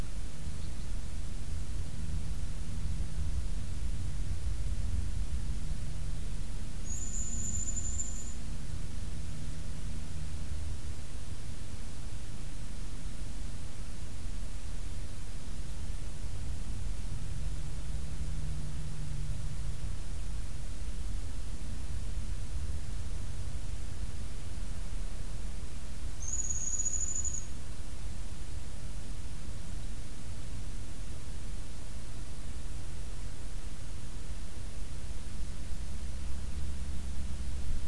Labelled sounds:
Dusky Grasswren (Amytornis purnelli)
- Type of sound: song
- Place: Honeymoon Range, Barkly Shire, Northern Territory, Australia
- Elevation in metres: 380
- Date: 2017-05-27 07:21
- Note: ARU recording. 2 brief 'trill' songs